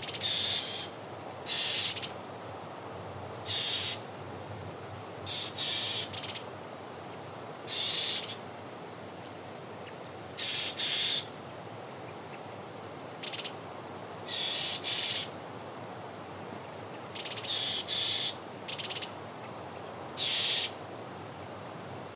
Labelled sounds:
Mexican Chickadee (Poecile sclateri)
- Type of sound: call